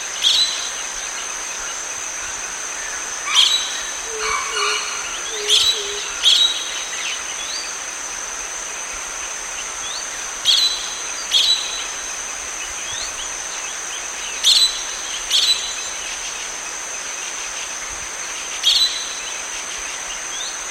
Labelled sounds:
Sri Lanka Blue Magpie (Urocissa ornata)
- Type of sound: call